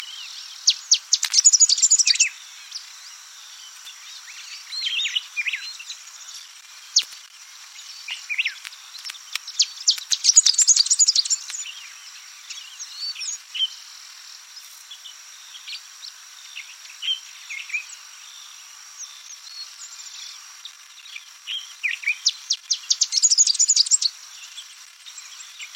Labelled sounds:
Red-chested Sunbird (Cinnyris erythrocercus)
- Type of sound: song
- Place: Botanical Gardens Entebbe, West Mengo District, Uganda
- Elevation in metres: 1200
- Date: 2012-08-13 9:05